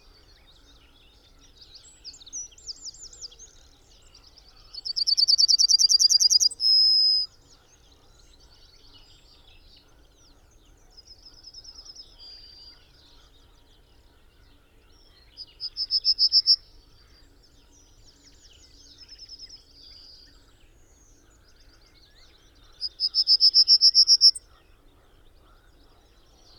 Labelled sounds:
Yellowhammer (Emberiza citrinella)
- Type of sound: song